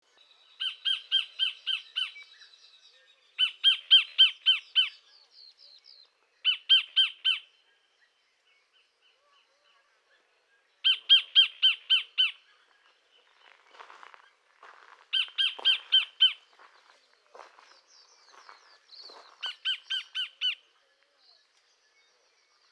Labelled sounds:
Sacred Kingfisher (Todiramphus sanctus)
- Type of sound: song
- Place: Tiritiri Matangi Island, New Zealand
- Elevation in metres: 60
- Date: 2013-10-02 11:30